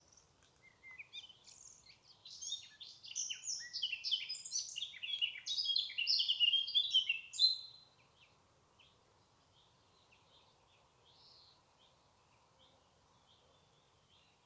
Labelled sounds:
Eurasian Blackcap (Sylvia atricapilla)
- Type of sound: song
- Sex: male
- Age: adult
- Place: Östanå färjeläge, Österåker Municipality, Stockholms län, Sweden
- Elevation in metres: 0
- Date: 2023-06-13 07:30